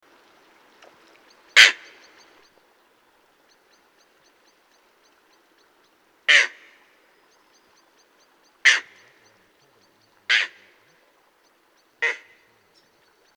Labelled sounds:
Tasmanian Nativehen (Tribonyx mortierii)
- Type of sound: alarm call?
- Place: Mountain Valley, Winterbrook Falls Forest Reserve, Tas, Australia
- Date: 2012-01-06 21:11
- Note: Probably alarm call